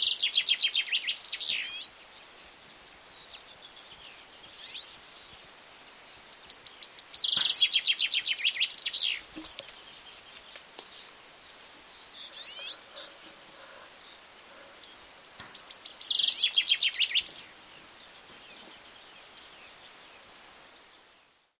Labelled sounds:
European Serin (Serinus serinus)
- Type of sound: call